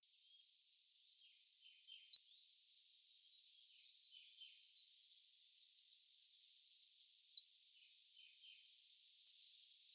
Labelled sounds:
Yellow-bellied Fantail (Chelidorhynx hypoxanthus)
- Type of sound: call
- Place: Doi Ang Khang, North Western Thailand, Thailand
- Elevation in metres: 1400
- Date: 2015-02-17 08:00